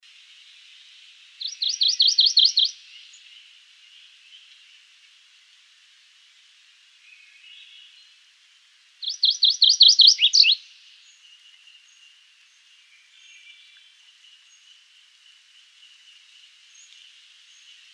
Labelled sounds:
Mourning Warbler (Geothlypis philadelphia)
- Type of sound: song
- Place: Moberly Lake Provincial Park, near Chetwynd, British Columbia, Canada
- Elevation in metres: 700
- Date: 2014-06-20 08:14
- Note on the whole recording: 1st recording of this individual; looked mostly pure but seemed to show a black pattern on the breast more like MacGillivray's; in hybrid zone (see Irwin et al, J Avian Bio 2009, and Kenyon on hybrid song in Condor 2011)